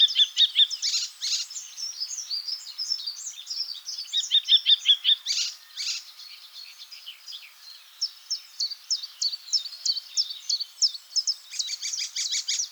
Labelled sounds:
Icterine Warbler (Hippolais icterina)